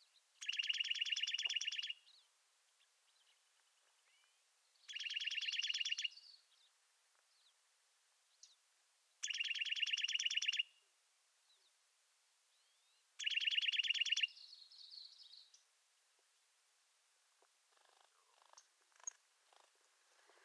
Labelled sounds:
Juniper Titmouse (Baeolophus ridgwayi)